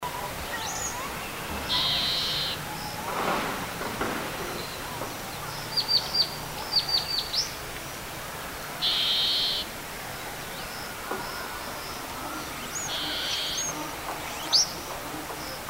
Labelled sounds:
Mackinnon's Shrike (Lanius mackinnoni)
- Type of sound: call
- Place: Njotin agricultural fields 2, Njotin, Cameroon
- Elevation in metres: 2300
- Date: 2012-04-05
- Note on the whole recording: Several were seen here in the fields near the edge of the village